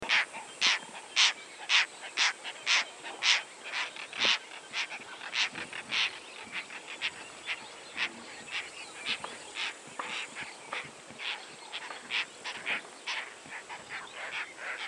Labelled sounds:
Lilac-breasted Roller (Coracias caudatus)
- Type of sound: call
- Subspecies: caudatus
- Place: Tarangire National Park, Tanzania
- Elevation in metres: 1200
- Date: 2017-10-29 10:10
- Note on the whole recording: mobbing Black Kite